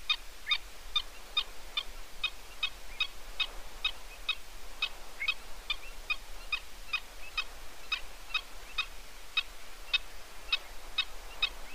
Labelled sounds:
Black-winged Stilt (Himantopus himantopus)
- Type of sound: call